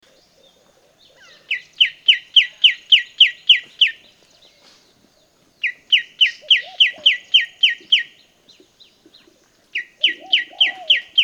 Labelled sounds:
Pin-striped Tit-Babbler (Mixornis gularis)
- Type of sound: song
- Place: Prey Veng, Preah Vihear, Cambodia
- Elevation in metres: 90
- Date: 2012-12-27 08:27